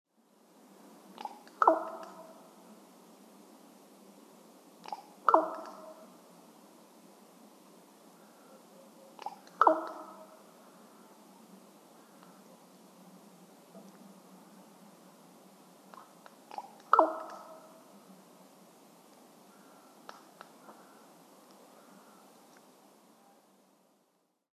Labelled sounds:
Northern Raven (Corvus corax)
- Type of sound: call
- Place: Saunja, Noarootsi Parish, Lääne maakond, Estonia
- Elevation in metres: 0
- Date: 2017-03-10 14:10
- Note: Pair in nesting area. Recorded from webcam White-tailed eagle (Merikotkas) Saunja bay, Lääne County, Estonia